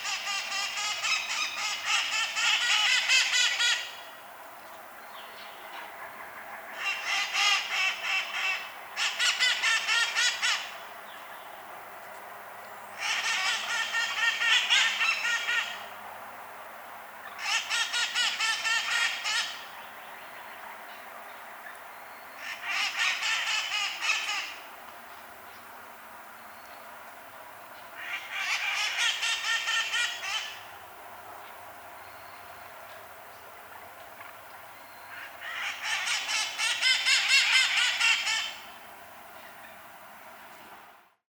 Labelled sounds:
Red-masked Parakeet (Psittacara erythrogenys)
- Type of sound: call